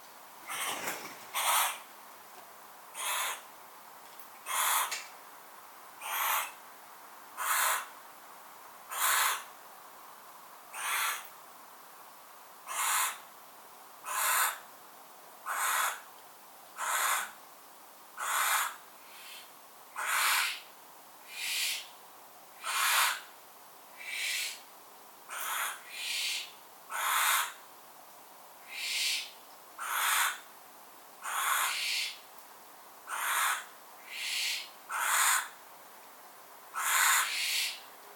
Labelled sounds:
Western Barn Owl (Tyto alba)